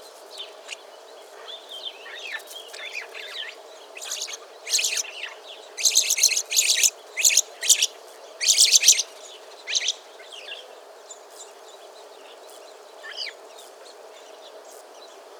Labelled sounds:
Rosy Starling (Pastor roseus)